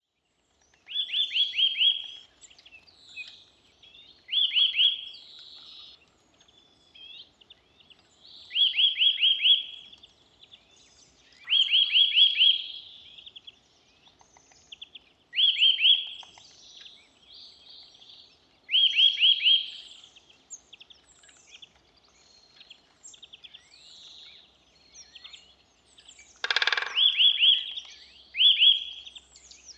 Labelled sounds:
Eurasian Nuthatch (Sitta europaea)
- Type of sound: song
- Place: Bådahällan, Umeå Municipality, Västerbotten County, Sweden
- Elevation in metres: 0
- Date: 2023-03-06 07:30